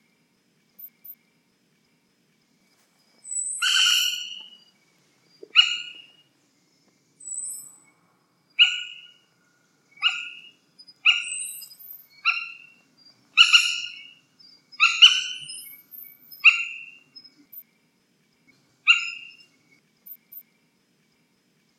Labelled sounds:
Red-collared Woodpecker (Picus rabieri)
- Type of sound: call
- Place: Cuc Phuong National Park, Vietnam
- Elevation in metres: 500
- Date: 2019-12-16 17:30